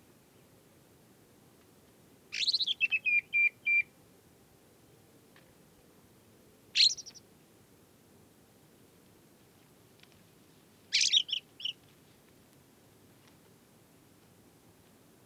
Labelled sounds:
Ring Ouzel (Turdus torquatus)
- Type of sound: song